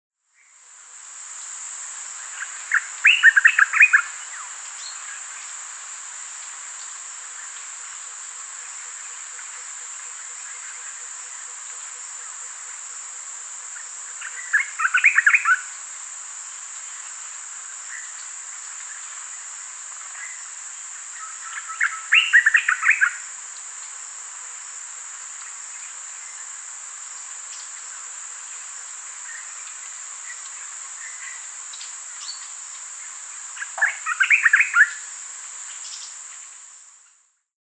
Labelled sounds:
Yellow-vented Bulbul (Pycnonotus goiavier)
- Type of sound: song
- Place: Klias Forest Reserve, Sabah, Borneo, Malaysia
- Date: 2017-02-01 10:00